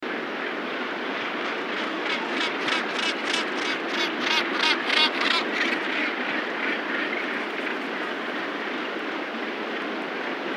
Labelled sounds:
Northern Gannet (Morus bassanus)
- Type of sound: call
- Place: Shetland, United Kingdom
- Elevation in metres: 100
- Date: 2010-07-07